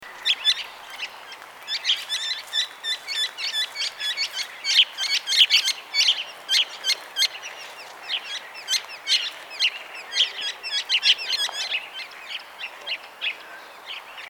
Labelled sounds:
White-browed Woodswallow (Artamus superciliosus)
- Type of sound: flight call
- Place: Mt Ida, Heathcote, Greater Bendigo City, Victoria, Australia
- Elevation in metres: 360
- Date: 2015-10-16 08:08